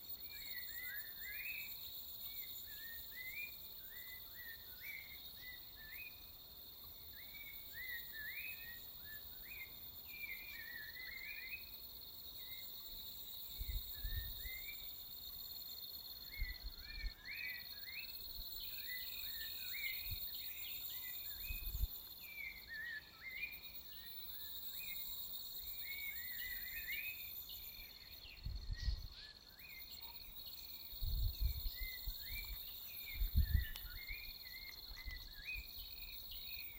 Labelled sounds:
Abbott's Babbler (Malacocincla abbotti)